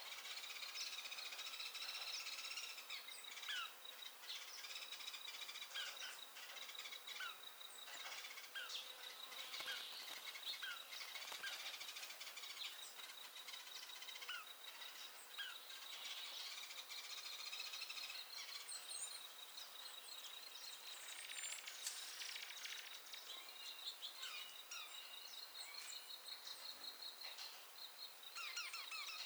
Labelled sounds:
Rufous-crowned Sparrow (Aimophila ruficeps)
- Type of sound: call